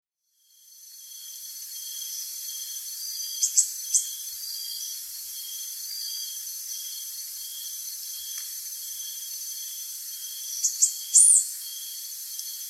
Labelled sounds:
Black-and-gold Tanager (Bangsia melanochlamys)
- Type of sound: call
- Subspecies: gutturalis
- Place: RNA Las Tangaras near Carmen del Atrato, Antioquia, Colombia
- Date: 2011-02-08 17:00